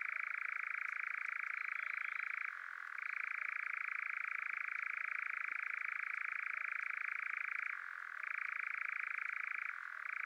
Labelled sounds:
European Nightjar (Caprimulgus europaeus)
- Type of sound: song